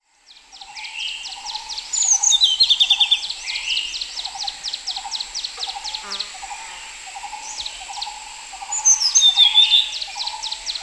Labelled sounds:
Blue-throated Blue Flycatcher (Cyornis rubeculoides)
- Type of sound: call, song
- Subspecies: dialilaemus
- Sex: male
- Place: Song Thai (Maharaj), Thung Yai Naresuan Wildlife Sanctuary, Thailand
- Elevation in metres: 480
- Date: 2015-04-12 08:30
- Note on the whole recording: As he sings, he is also holding a tasty arthropod in his bill to entice a mate. Orange notch barely visible in blue throat and chest resembled Tickell's with straight line demarcation and lack of obvious orange flanks. Very likely same individual as XC236786, XC236789, XC236792